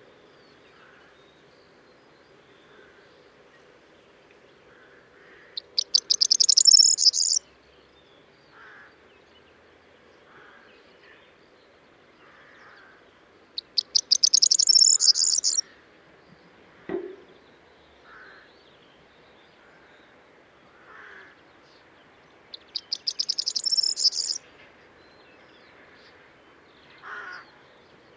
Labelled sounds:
Corn Bunting (Emberiza calandra)
- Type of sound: song